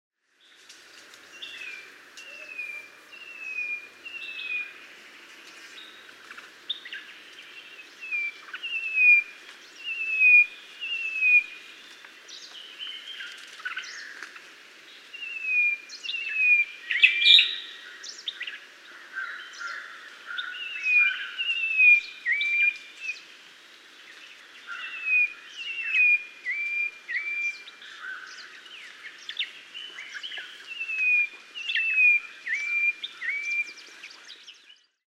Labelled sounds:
Indian Blackbird (Turdus simillimus)
- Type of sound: song
- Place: Cairn Hill Forest, Ooty, The Nilgiris County, Tamil Nadu, India
- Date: 2017-04-17 10:30